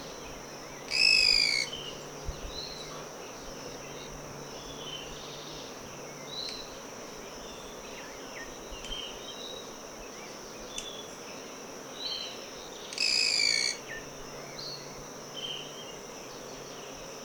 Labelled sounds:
Pale-eyed Pygmy Tyrant (Atalotriccus pilaris)
- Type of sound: song
- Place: Vereda la Victoria hacia Bello Horizonte, Tamara, Casanare, Colombia
- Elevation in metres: 550
- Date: 2015-03-25 06:30
- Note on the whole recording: ID accurancy: 100%. Habitat: Mata de monte. Distance to mic: 15 m. Tascam DR-100MKII, Sennheiser ME66. Reference: 150325_2184